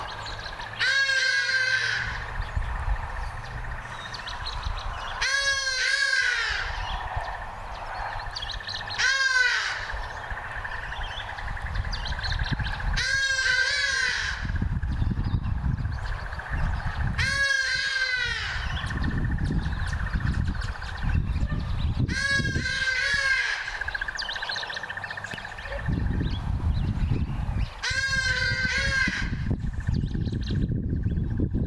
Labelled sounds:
Hadada Ibis (Bostrychia hagedash)
- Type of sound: alarm call, call
- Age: adult
- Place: Fleurdal, Bloemfontein, Free State, South Africa
- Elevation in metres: 1400
- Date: 2020-04-06 09:30